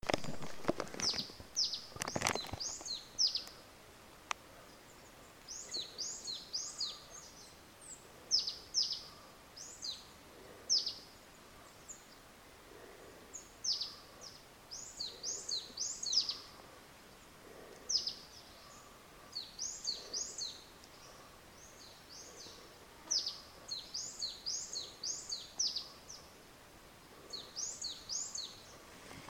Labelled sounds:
Coal Tit (Periparus ater)
- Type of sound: call
- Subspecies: ledouci
- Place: Bouafrane, Jijel Province, Algeria
- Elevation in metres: 950
- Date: 2018-08-22 09:00
- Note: A very distinctive taxon with yellow cheeks and underparts and a rather distinct set of vocals, surely a split?